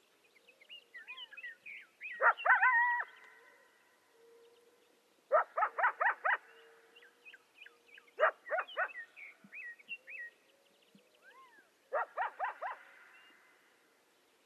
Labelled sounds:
Scott's Oriole (Icterus parisorum)
- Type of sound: dawn song